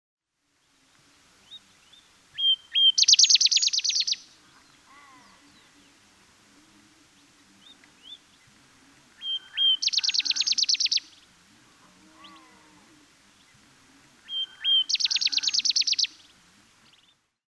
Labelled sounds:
Cinnamon Bracken Warbler (Bradypterus cinnamomeus)
- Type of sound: song
- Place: Sanetti Plateau, Bale mountains, Ethiopia
- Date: 2015-12-10 7:00